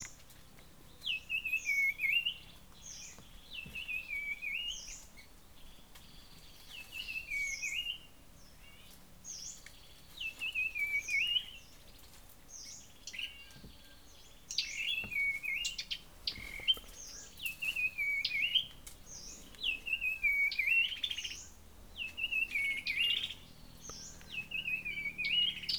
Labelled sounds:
Brown-cheeked Fulvetta (Alcippe poioicephala)
- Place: Tambon Tabo, Amphoe Mueang Phetchabun, Chang Wat Phetchabun, Thailand
- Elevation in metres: 400
- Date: 2020-11-24 08:30
- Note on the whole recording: Recording made at roadside in Tat Mok NP. Mixed forestry with bamboo. Bird(s) mid-canopy